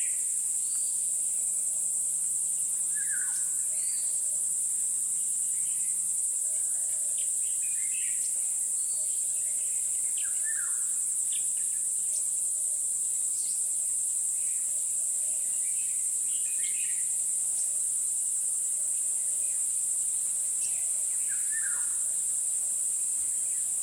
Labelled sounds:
Maroon Oriole (Oriolus traillii)